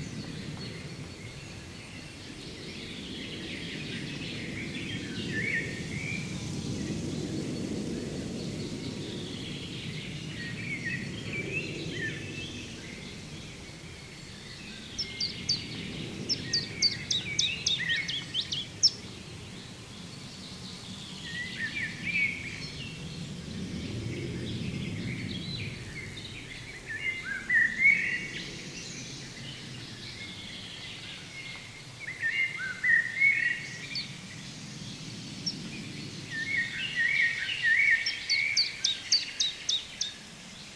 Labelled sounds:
Common Chiffchaff (Phylloscopus collybita)